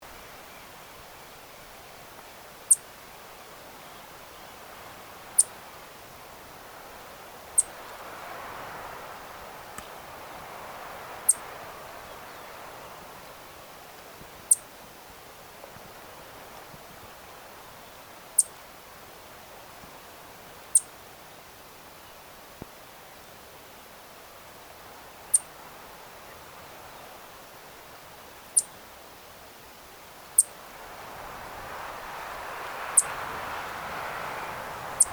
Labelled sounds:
Grassland Yellow Finch (Sicalis luteola)
- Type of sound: call
- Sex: male
- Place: Puesto de los Cisnes, Lago Buenos Aires, Santa Cruz, Argentina
- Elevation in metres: 360
- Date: 2018-01-01 10:30
- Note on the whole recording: Singing from the top of a shrub in grassland, about 10ft away